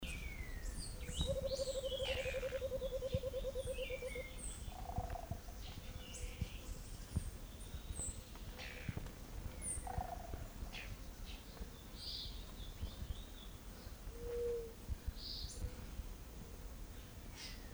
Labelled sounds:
Red-headed Barbet (Eubucco bourcierii)
- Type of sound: call, song
- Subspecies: aequatorialis
- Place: 17km NW Pedro Vicente Maldonado, Pichincha, Ecuador
- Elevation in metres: 370
- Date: 1997-07-17 08:30
- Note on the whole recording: Probably natural vocalization (no apparent response to playback) from three pairs tall secondary forest. Birds chased one another actively. SItting 20-40m. When singing, head bowed to chest, tail at 45 degree angle down, vibrate during song. Birds collected (MECN, LSUMZ)